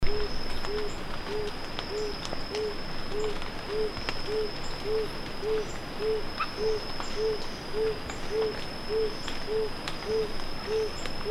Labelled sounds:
Bronze Ground Dove (Pampusana beccarii)
- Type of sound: song
- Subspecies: solomonensis
- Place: Chupukama Ridge Guadalcanal 1400m, Solomon Islands
- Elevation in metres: 1400
- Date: 2015-09-12 13:24